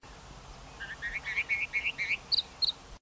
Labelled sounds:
Chalk-browed Mockingbird (Mimus saturninus)
- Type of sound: song
- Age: adult
- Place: Estancia La Candelaria, Lobos, Buenos Aires, Argentina
- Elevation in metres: 30
- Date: 1978-07-15 10:00
- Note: Song of a single perched mockingbird